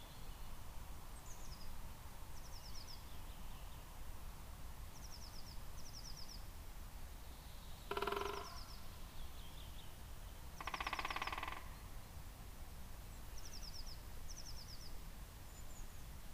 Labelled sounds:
Great Spotted Woodpecker (Dendrocopos major)
- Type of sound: drumming